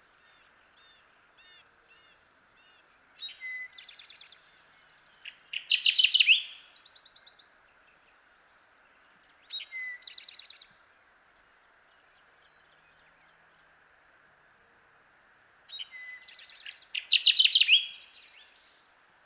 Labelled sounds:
Kirtland's Warbler (Setophaga kirtlandii)
- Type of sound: song